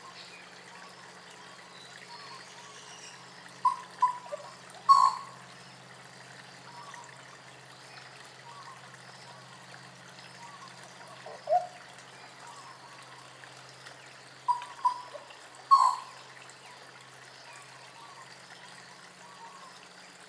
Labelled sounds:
Black Butcherbird (Melloria quoyi)
- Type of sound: song